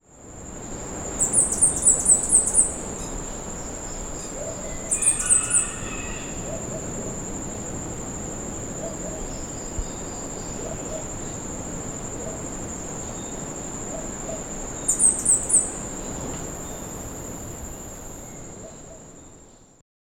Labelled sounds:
Charming Hummingbird (Polyerata decora)
- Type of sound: song
- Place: Playa Caletas, Bahía Drake, Puntarenas, Costa Rica
- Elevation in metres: 20
- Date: 2023-07-07 12:53